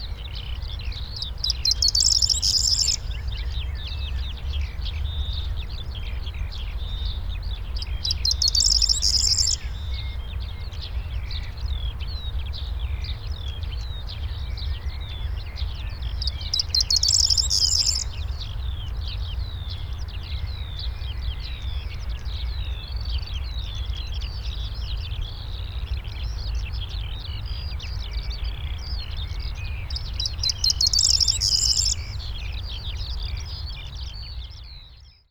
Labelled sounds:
Corn Bunting (Emberiza calandra)